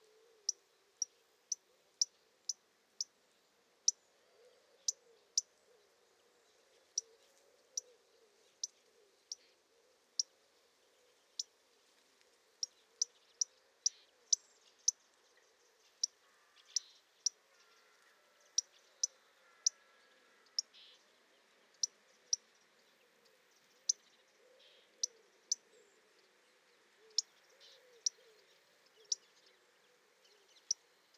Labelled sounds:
Common Grasshopper Warbler (Locustella naevia)